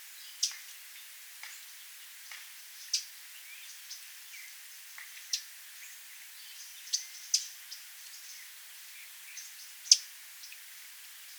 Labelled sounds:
Ovenbird (Seiurus aurocapilla)
- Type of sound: call